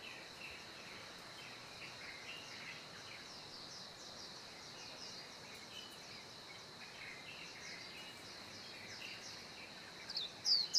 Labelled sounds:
Swinhoe's White-eye (Zosterops simplex)
- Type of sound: song